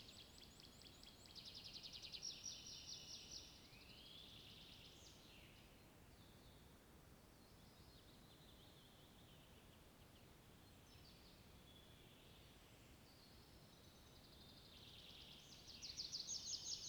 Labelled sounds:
Tree Pipit (Anthus trivialis)
- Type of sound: song